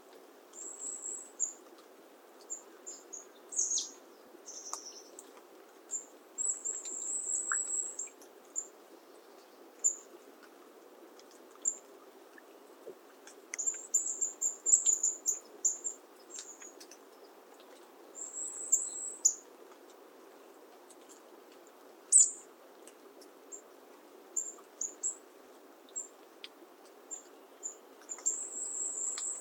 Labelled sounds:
Common Firecrest (Regulus ignicapilla)